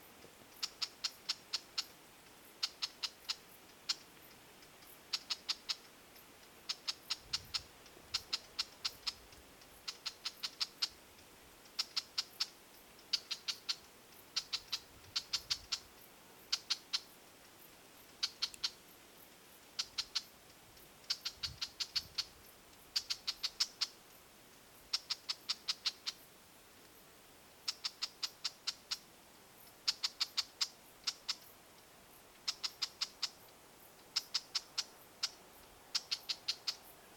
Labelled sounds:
Red-backed Shrike (Lanius collurio)
- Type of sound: alarm call